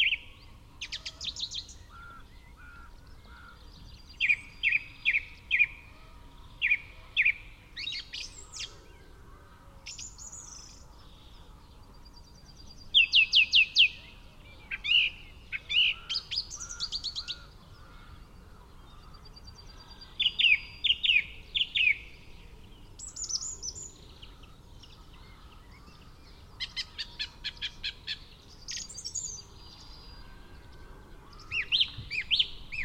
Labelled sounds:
Song Thrush (Turdus philomelos)
- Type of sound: song